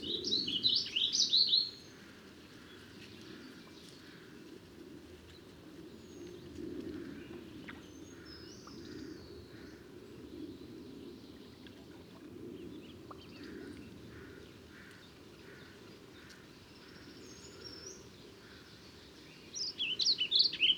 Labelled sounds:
Warbling Vireo (Vireo gilvus)
- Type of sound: song